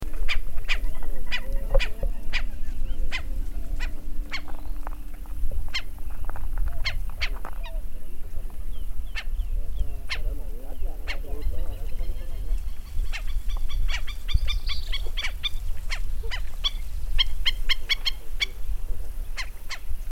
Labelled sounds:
Black-necked Stilt (Himantopus mexicanus)
- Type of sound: call
- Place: Laguna Cartagena WR, Lajas, Puerto Rico
- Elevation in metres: 10
- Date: 2014-03-09 14:50
- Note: Typical alarm calls while walking through pond. A 2nd bird flies in. Habitat is wetland reserve amid dry tropical forest/agricultural area